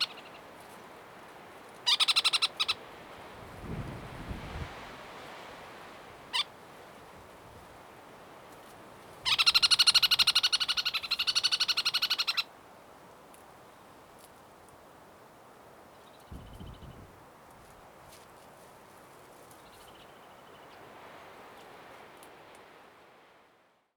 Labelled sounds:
Chatham Parakeet (Cyanoramphus forbesi)
- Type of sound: call